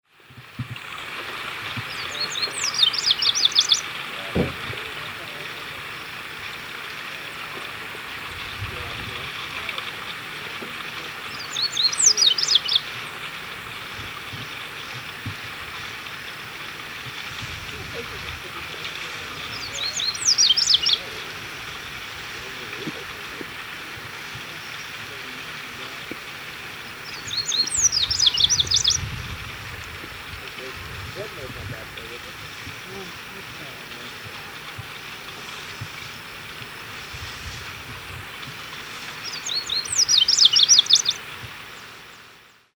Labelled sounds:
Yellow-bellied Seedeater (Sporophila nigricollis)
- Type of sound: song
- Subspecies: olivacea
- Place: Esmeraldas: 2.7 km SSE Alto Tambo, Ecuador
- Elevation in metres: 870
- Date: 1997-04-18 11:05